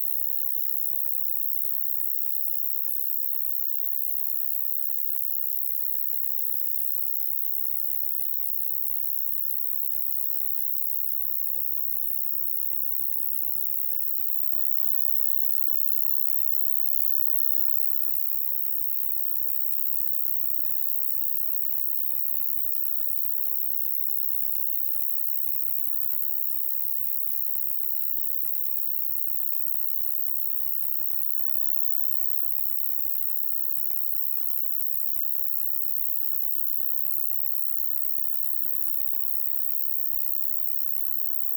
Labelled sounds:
Large Conehead (Ruspolia nitidula)
- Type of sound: calling song
- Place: Arrondissement d'Alès (near Anduze), Gard, Occitanie, France
- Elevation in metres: 130
- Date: 2022-09-23 23:00